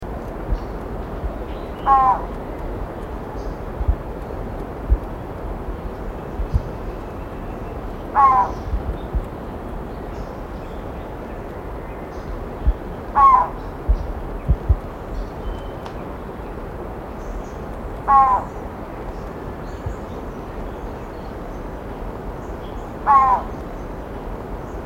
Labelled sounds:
Broad-billed Motmot (Electron platyrhynchum)
- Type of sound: call
- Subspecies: platyrhynchum
- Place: Mindo area, Ecuador
- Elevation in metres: 1800
- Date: 1999-10-03 09:30